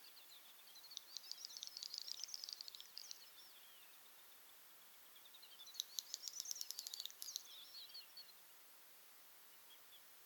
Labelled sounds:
Great Snipe (Gallinago media)
- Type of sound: song